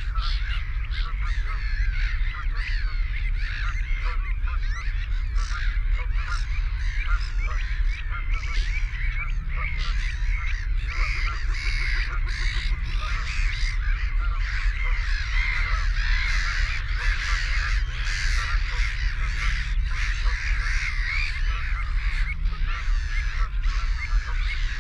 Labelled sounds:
Black-headed Gull (Chroicocephalus ridibundus)
- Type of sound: call